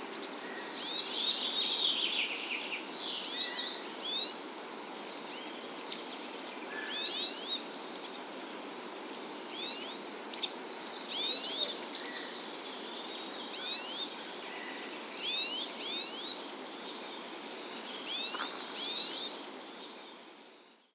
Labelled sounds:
Pine Siskin (Spinus pinus)